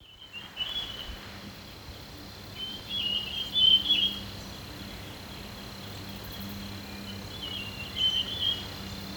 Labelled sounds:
Archer's Ground Robin (Cossypha archeri)
- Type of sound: song
- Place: Rubanda (near Luhizha), Rubanda, Mkoa wa Magharibi, Uganda
- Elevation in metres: 2300
- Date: 2023-07-30 09:30